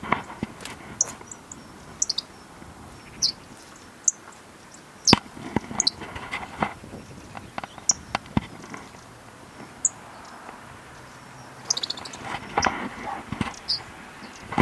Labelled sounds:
Yellowhammer (Emberiza citrinella)
- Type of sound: call, flight call
- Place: Cork, County Cork, Ireland
- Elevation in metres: 50
- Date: 2017-10-16 15:30
- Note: Calls from a bird perched and on taking flight